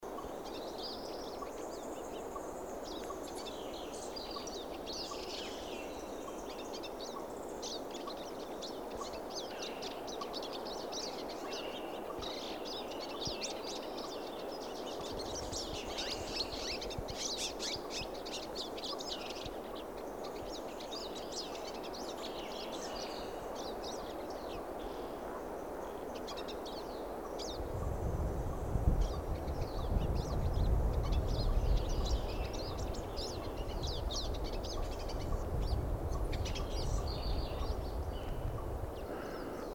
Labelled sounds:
Pine Siskin (Spinus pinus)
- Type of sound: call
- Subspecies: macropterus
- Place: La Corona Arriba, Sierra San Pedro Martir, Baja California, Mexico
- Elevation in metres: 2500
- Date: 2006-05-10
- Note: calls of flock